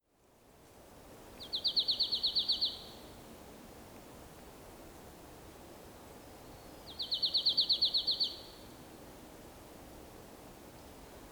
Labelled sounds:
Marsh Tit (Poecile palustris)
- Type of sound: call, flight call, song
- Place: Naturpark Stromberg-Heuchelberg, Baden-Württemberg, Germany
- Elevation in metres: 300
- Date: 2017-01-30 14:00
- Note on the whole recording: Edge of coniferous forest (surrounded by deciduous and mixed forest)